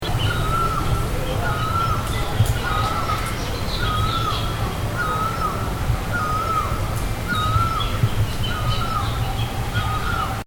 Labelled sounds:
Great Barbet (Psilopogon virens)
- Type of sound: call
- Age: adult
- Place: Tianmushan Nature Reserve, Hangzhou Shi, Zhejiang Sheng, China
- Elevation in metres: 850
- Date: 2015-05-23 14:00
- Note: Recorded coming down the Tianmu Shan mountainside in dense forest; Indian Cuckoos also present. I believe this recording was misidentified as Asian Koel when I uploaded it. Having researched Great Barbet for some other recordings I'm now confident that it is the barbet. Unfortunately I can't alter the name of the mp3 file. Recorded with Zoom H2N in .wav format; normalized and converted to mp3